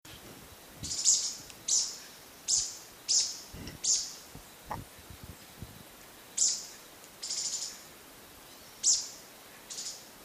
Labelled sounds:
White-bibbed Antbird (Myrmoderus loricatus)
- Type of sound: call, song
- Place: Araponga, Minas Gerais, Brazil
- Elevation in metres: 950
- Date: 2013-06-23 10:00